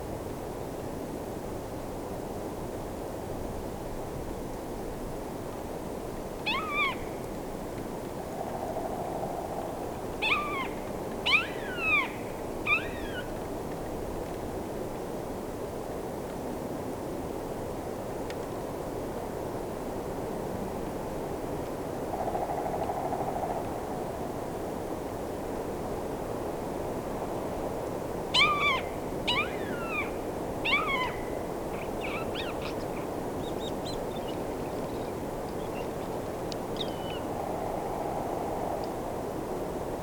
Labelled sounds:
Siberian Jay (Perisoreus infaustus)